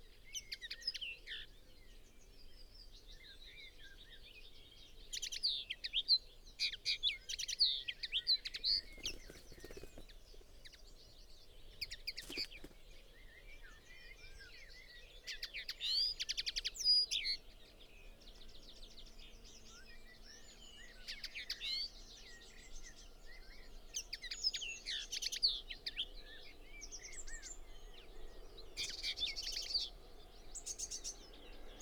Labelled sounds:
Common Linnet (Linaria cannabina)
- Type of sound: song